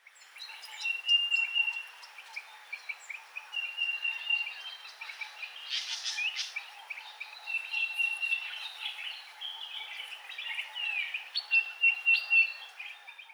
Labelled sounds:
Orange-breasted Bushshrike (Chlorophoneus sulfureopectus)
- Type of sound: song
- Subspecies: sulfureopectus
- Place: Tionck Essil, Bignona, Casamance, Senegal
- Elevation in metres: 20
- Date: 2019-01-18 08:30